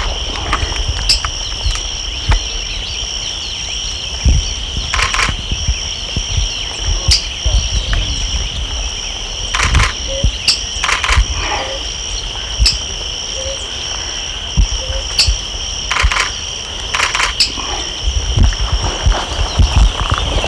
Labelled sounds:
Maranon Crescentchest (Melanopareia maranonica)
- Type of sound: call